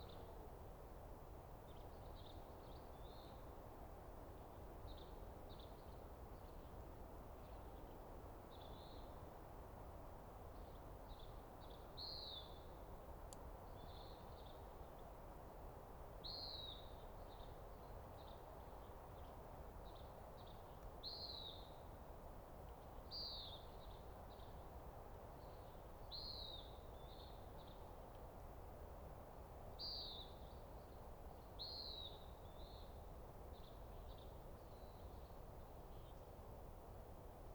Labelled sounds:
Western Wood Pewee (Contopus sordidulus)
- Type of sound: call